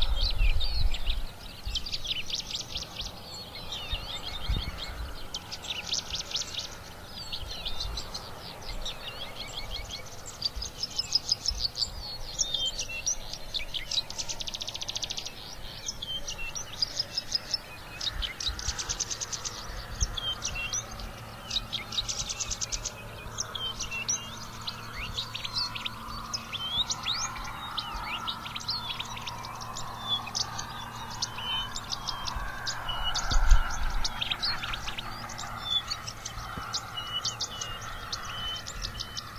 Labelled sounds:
Melodious Lark (Mirafra cheniana)
- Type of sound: song